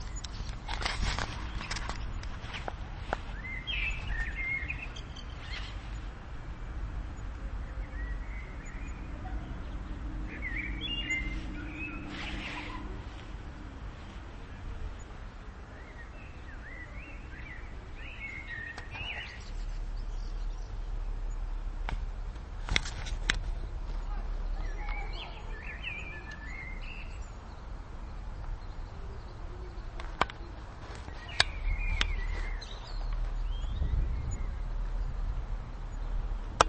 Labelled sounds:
Common Blackbird (Turdus merula)
- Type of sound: song
- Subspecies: merula
- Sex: male
- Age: adult
- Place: Gmina Kęty (near Kęty), Powiat oświęcimski, Małopolskie, Poland
- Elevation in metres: 280
- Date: 2021-05-21 18:15